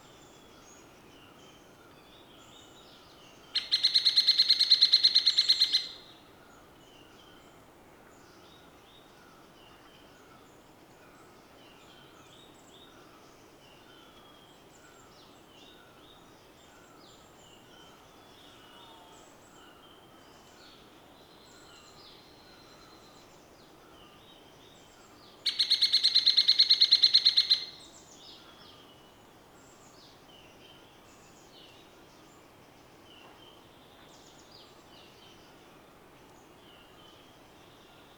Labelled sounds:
Crimson-breasted Woodpecker (Dryobates cathpharius)
- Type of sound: call